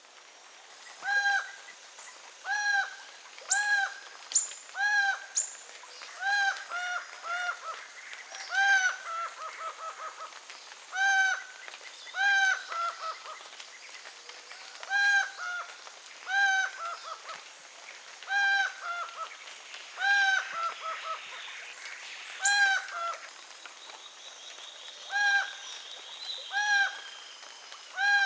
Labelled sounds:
Laughing Falcon (Herpetotheres cachinnans)
- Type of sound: begging call
- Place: Quebrada Madrigal, Cambao, Cundinamarca, Colombia
- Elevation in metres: 220
- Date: 2022-08-06 06:05
- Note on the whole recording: DCB 852-12